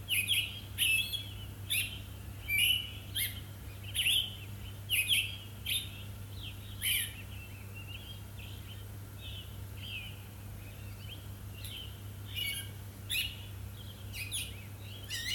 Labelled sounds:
Austral Thrush (Turdus falcklandii)
- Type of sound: song